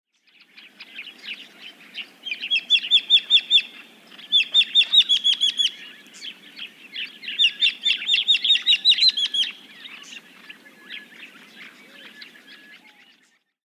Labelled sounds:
Chestnut-crowned Babbler (Pomatostomus ruficeps)
- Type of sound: call
- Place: White Cliffs, Central Darling Shire Council, New South Wales, Australia
- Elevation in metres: 160
- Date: 2020-08-25 08:00